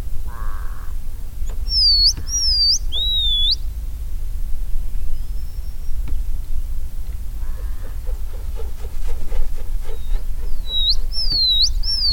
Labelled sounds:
Short-clawed Lark (Certhilauda chuana)
- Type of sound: call